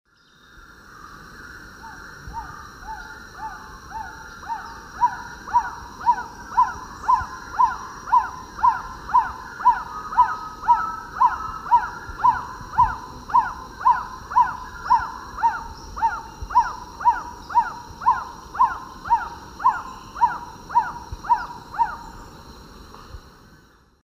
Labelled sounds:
Black-tailed Trogon (Trogon melanurus)
- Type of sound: song
- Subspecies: eumorphus
- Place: Sucumbíos: Imuyacocha (Lagartococha), Ecuador
- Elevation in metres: 190